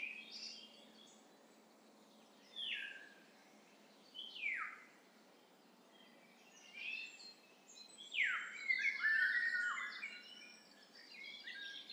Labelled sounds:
Eurasian Golden Oriole (Oriolus oriolus)